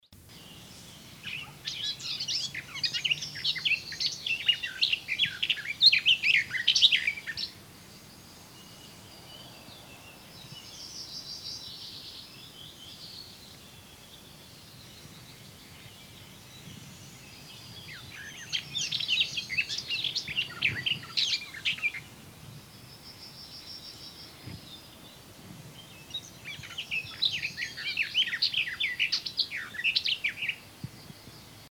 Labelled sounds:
Garden Warbler (Sylvia borin)
- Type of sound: song
- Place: Gurre Sø, Denmark
- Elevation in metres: 10
- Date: 1982-05-24